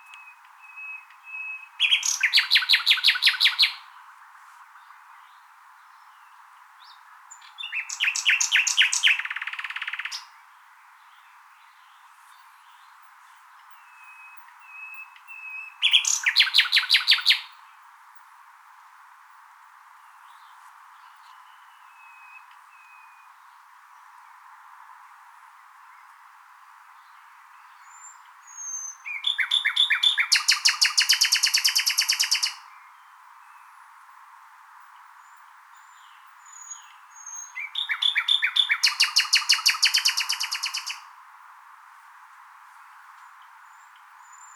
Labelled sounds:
Common Nightingale (Luscinia megarhynchos)
- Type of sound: song